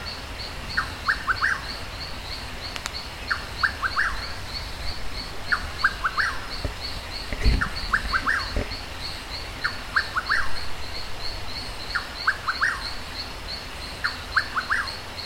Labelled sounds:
Rufous Nightjar (Antrostomus rufus)
- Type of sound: song
- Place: Mbokaja Puku, Ybycuí, Paraguarí, Paraguay
- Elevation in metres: 160
- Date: 2023-10-07 18:30